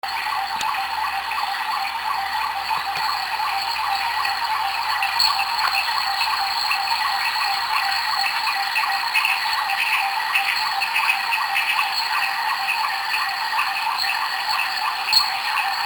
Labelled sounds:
Spot-winged Wood Quail (Odontophorus capueira)
- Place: APA Macaé de Cima - Nova Friburgo, Brazil
- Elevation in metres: 1100
- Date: 2009-11-15